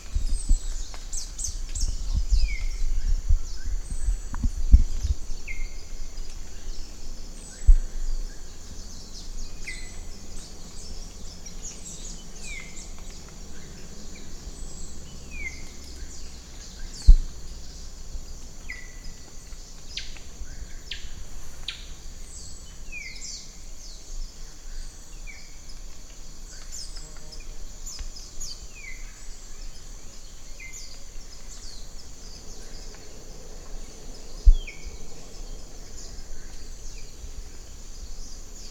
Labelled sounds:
Warbling White-eye (Zosterops japonicus)
- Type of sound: song